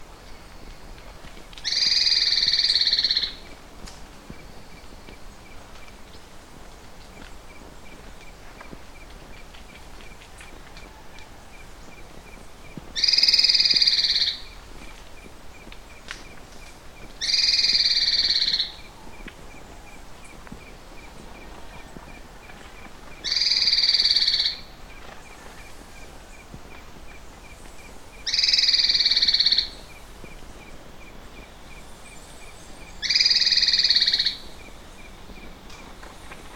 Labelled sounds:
Merida Tapaculo (Scytalopus meridanus)
- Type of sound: call, rattle call
- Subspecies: fuscicauda
- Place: Guaramacal NP, Trujillo 1600 -, Venezuela
- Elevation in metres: 3000
- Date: 1997-12-29 07:30